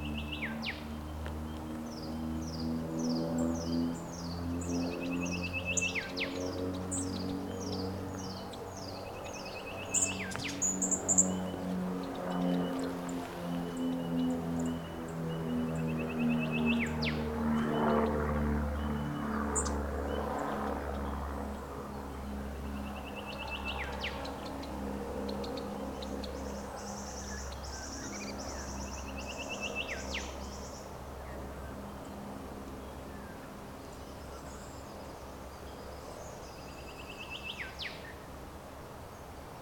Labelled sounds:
Australian Golden Whistler (Pachycephala pectoralis)
- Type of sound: song